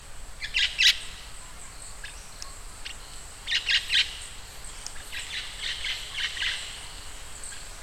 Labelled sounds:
Scaly-headed Parrot (Pionus maximiliani)
- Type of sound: call
- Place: Ubatuba - Pica Pau area, Sao Paulo, Brazil
- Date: 2004-07-23 16:00
- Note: ID certainty 100%. (Archiv. tape 322 side B track 16 seq. A)